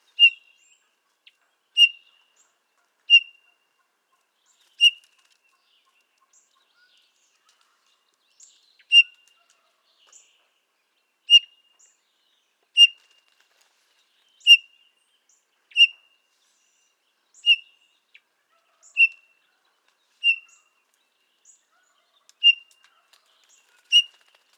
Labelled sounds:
Townsend's Solitaire (Myadestes townsendi)
- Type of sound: call, interaction calls
- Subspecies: townsendi
- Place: Portal, Arizona, United States
- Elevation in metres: 1400
- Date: 2022-12-29 09:06